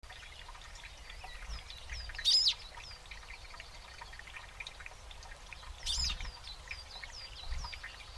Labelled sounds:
Rock Sparrow (Petronia petronia)
- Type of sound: call
- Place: campos de hernán perea, sierra de segura, jaén, andalucía, Spain
- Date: 2017-04-13